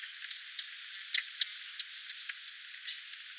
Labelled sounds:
Olive Sunbird (Cyanomitra olivacea)
- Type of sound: call
- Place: Vikongwa camp and general area, Ndundulu, Udzungwa Mts, Tanzania
- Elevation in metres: 1475
- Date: 2018-11-02 12:44